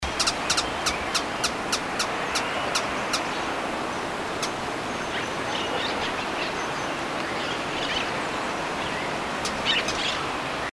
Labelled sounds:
Rufous-tailed Hummingbird (Amazilia tzacatl)
- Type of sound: call
- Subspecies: tzacatl
- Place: Hotel Bougainvillea, San Jose, Costa Rica
- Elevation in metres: 1200
- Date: 2012-06-28
- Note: While feeding